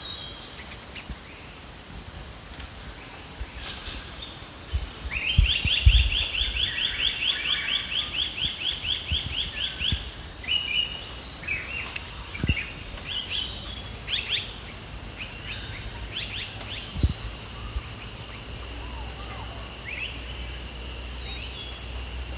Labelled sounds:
Yellow-browed Bulbul (Acritillas indica)